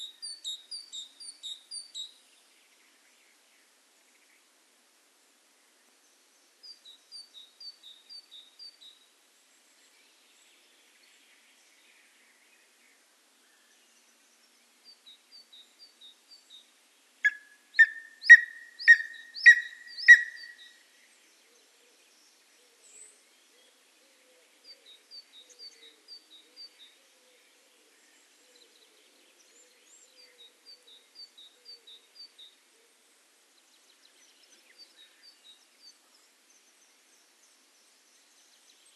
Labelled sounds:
Greater Spotted Eagle (Clanga clanga)
- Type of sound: call